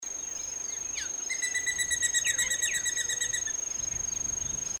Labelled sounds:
Spot-breasted Woodpecker (Colaptes punctigula)
- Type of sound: song
- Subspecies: punctigula
- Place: Awala-Yalimapo, digue, French Guiana
- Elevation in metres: 0
- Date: 2015-02-08 06:37